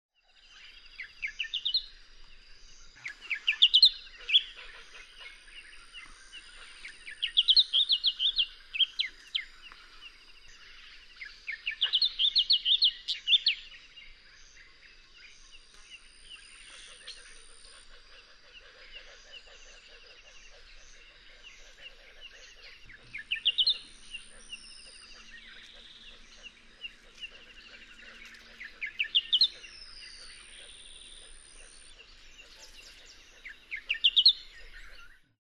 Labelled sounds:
Black-and-white Shrike-flycatcher (Bias musicus)